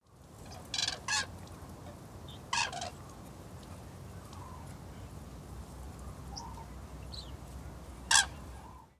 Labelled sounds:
Common Crane (Grus grus)
- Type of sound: flight call
- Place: Göksu deltası, Silifke, Mersin, Turkey
- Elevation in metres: 0
- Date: 2020-12-22 07:30